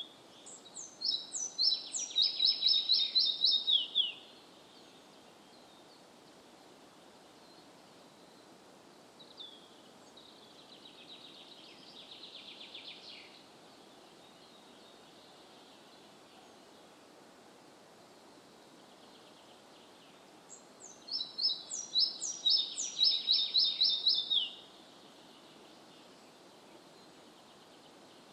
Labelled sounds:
Red-breasted Flycatcher (Ficedula parva)